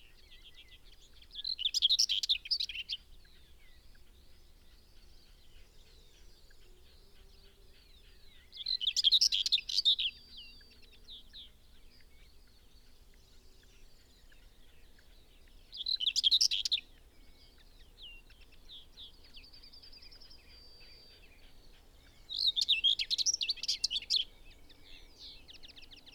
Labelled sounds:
Common Whitethroat (Curruca communis)